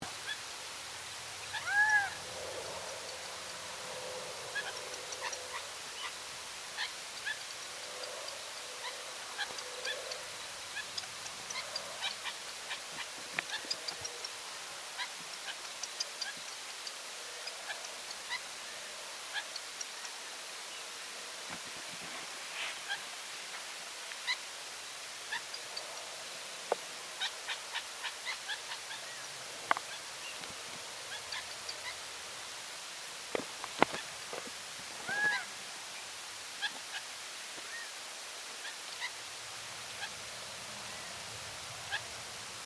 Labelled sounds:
Gambel's Quail (Callipepla gambelii)
- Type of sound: call
- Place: Amargosa Valley, Nye County, Nevada, United States
- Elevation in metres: 700
- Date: 2018-05-29 05:30
- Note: About 60ft away in quail bush scrub, a small covey